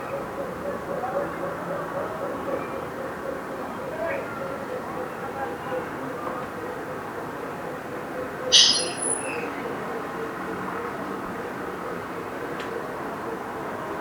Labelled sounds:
Speckled Pigeon (Columba guinea)
- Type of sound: song
- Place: Pawaga Road, lodging, Iringa town, Tanzania
- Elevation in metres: 1600
- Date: 2018-10-28 18:18